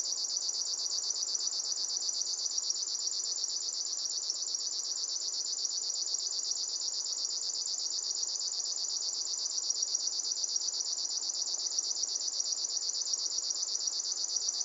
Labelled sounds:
River Warbler (Locustella fluviatilis)
- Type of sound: song